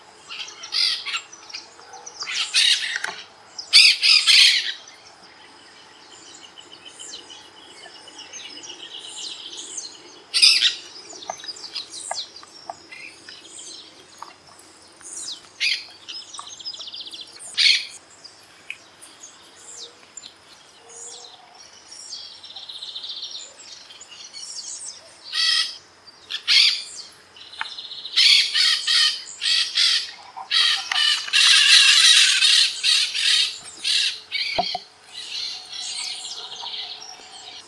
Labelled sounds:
Peach-fronted Parakeet (Eupsittula aurea)
- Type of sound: song
- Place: Taquaral de Goiás, Taquaral de Goiás, Goiás, Brazil
- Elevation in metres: 750
- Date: 2022-03-03 12:05